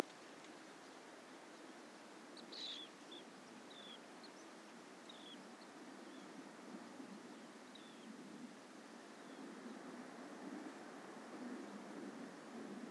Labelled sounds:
Little Stint (Calidris minuta)
- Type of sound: flight call
- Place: Tacumshane, Wexford, County Wexford, Ireland
- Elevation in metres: 0
- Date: 2022-09-20 08:30